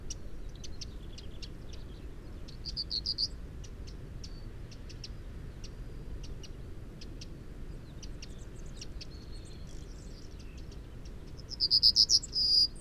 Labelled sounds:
Yellowhammer (Emberiza citrinella)
- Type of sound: song
- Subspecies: citrinella
- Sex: male
- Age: adult
- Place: Ryedale District (near Helperthorpe), North Yorkshire, England, United Kingdom
- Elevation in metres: 90
- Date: 2021-02-24 07:59